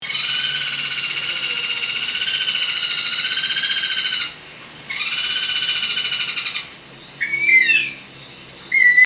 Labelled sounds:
Guira Cuckoo (Guira guira)
- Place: Km 04 - Laurentino - Santa Catarina, Brazil
- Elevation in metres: 350
- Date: 2008-11-02 11:30